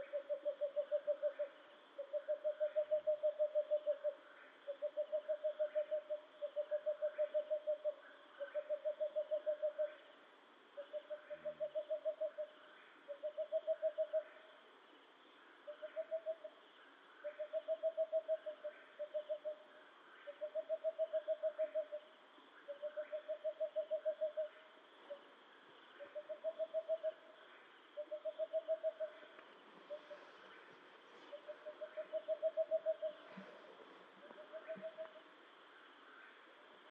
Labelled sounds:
Whiskered Screech Owl (Megascops trichopsis)
- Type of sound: song